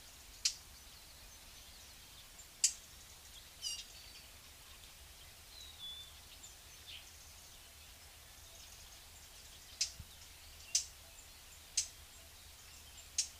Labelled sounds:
Eurasian Blackcap (Sylvia atricapilla)
- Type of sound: call